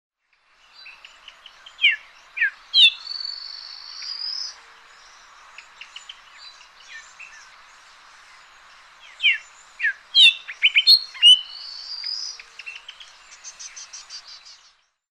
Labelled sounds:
Olivaceous Saltator (Saltator olivascens)
- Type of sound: song
- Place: Posada Puente de Piedra, Falcon, Venezuela
- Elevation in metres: 0
- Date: 1997-07-05 06:00
- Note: ID certainty 90%. (Archiv. tape 60 side B track 1 seq. A)